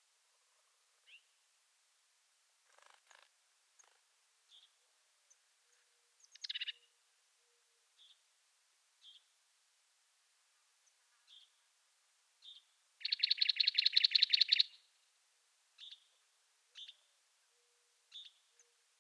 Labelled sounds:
Juniper Titmouse (Baeolophus ridgwayi)